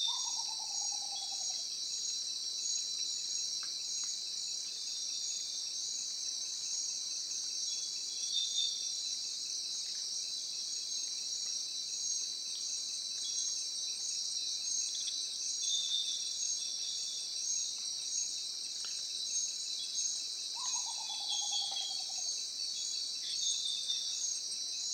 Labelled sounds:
Rufous Potoo (Nyctibius bracteatus)
- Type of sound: song